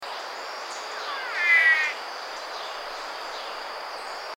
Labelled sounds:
Long-tailed Manakin (Chiroxiphia linearis)
- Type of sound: song
- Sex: male
- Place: near La Concordia, Chiapas, Mexico
- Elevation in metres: 700
- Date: 2015-03-13 07:51
- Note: Single call note. Same bird as XC256148, XC256145